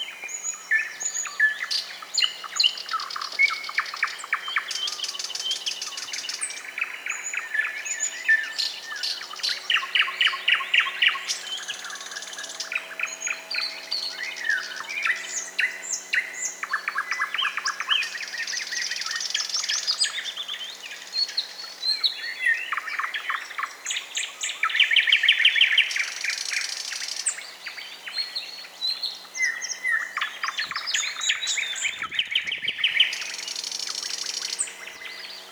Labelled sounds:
Thrush Nightingale (Luscinia luscinia)
- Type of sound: song
- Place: Gmina Radziłów (near Mścichy), Grajewo County, Podlaskie Voivodeship, Poland
- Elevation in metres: 100
- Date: 2022-05-12 20:00